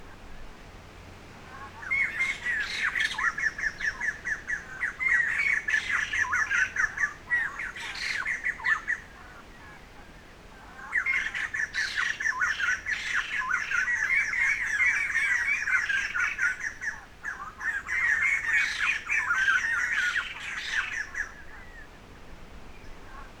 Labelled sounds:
White-crested Laughingthrush (Garrulax leucolophus)
- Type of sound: call, song
- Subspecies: diardi
- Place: Phnom Bok, Siem Reap, Cambodia
- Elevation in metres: 30
- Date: 2012-02-11 10:37
- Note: Small flock, 3-4 seen